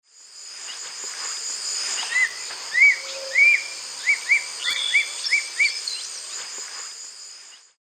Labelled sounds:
Ornate Hawk-Eagle (Spizaetus ornatus)
- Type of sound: song
- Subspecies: ornatus
- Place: Sucumbíos: 'Sacha Lodge', n bank Río Napo, Ecuador
- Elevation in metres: 220